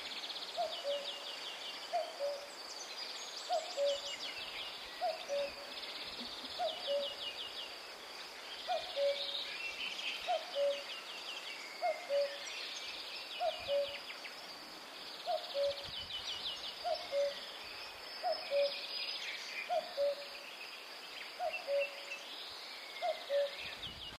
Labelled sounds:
Common Cuckoo (Cuculus canorus)
- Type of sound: song